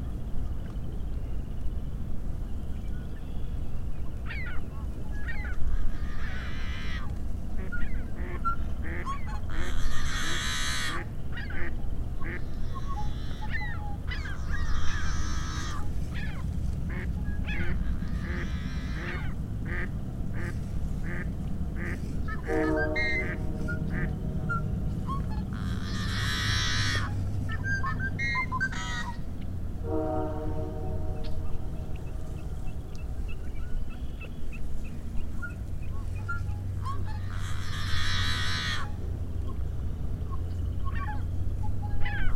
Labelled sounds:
Yellow-headed Blackbird (Xanthocephalus xanthocephalus)
- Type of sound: song